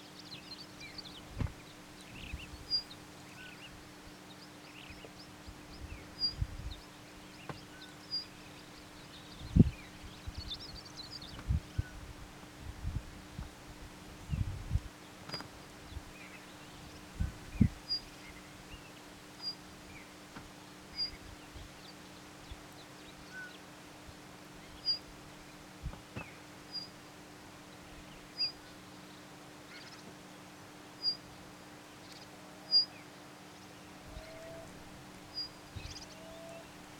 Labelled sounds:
Fan-tailed Grassbird (Catriscus brevirostris)
- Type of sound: song